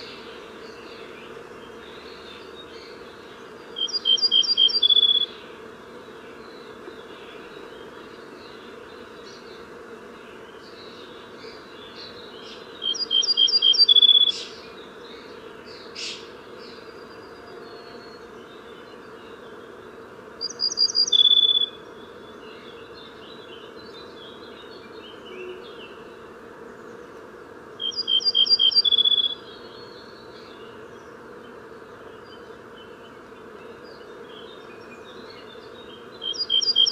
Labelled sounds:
Ortolan Bunting (Emberiza hortulana)
- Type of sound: song